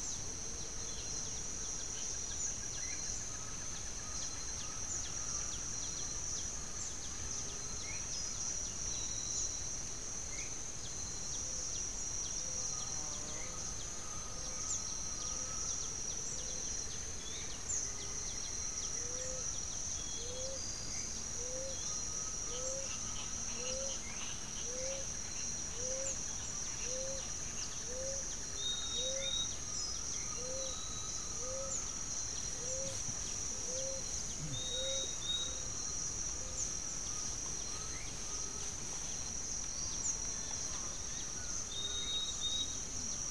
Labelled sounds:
Purple-throated Euphonia (Euphonia chlorotica)
- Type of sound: call